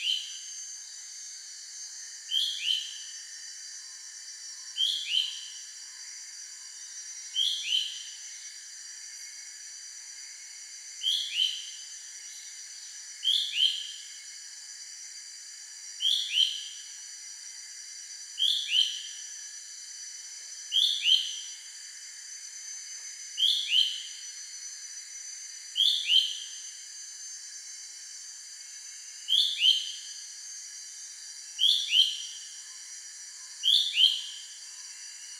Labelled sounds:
Malaysian Hawk-Cuckoo (Hierococcyx fugax)
- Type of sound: song